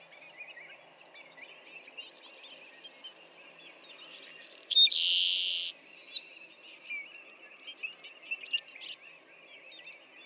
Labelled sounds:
Seaside Sparrow (Ammospiza maritima)
- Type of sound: song